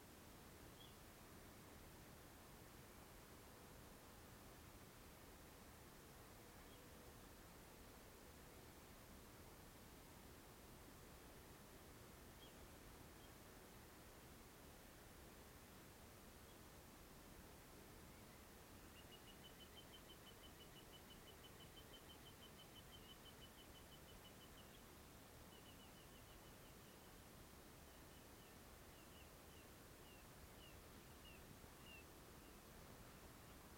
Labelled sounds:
Little Ringed Plover (Charadrius dubius)
- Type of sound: flight call, nocturnal flight call
- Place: Middelburg, Middelburg, Zeeland, Netherlands
- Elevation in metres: 0
- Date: 2020-06-03 00:56